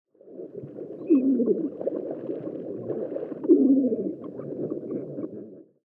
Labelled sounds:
Horned Coot (Fulica cornuta)